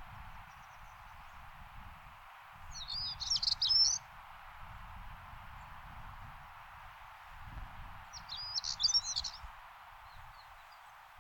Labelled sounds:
European Stonechat (Saxicola rubicola)
- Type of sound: subsong